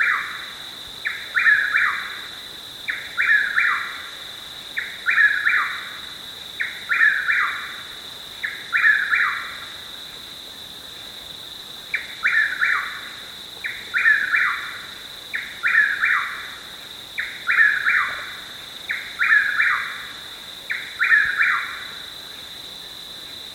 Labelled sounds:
Chuck-will's-widow (Antrostomus carolinensis)
- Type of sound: song